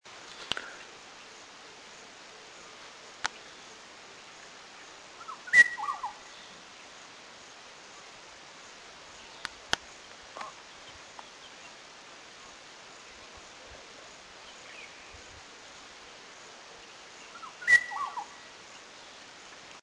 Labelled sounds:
Black-headed Oriole (Oriolus larvatus)
- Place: Gashora, S. Rwanda, Rwanda
- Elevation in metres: 1500
- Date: 2010-06-29 13:10